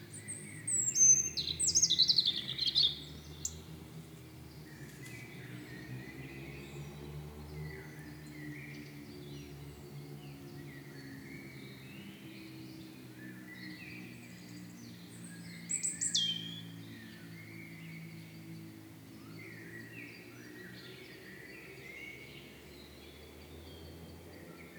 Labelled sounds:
European Robin (Erithacus rubecula)
- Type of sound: song